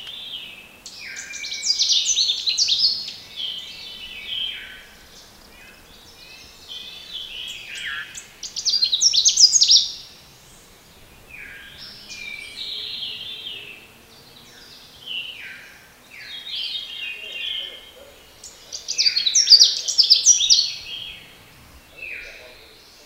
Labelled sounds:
Canada Warbler (Cardellina canadensis)
- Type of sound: song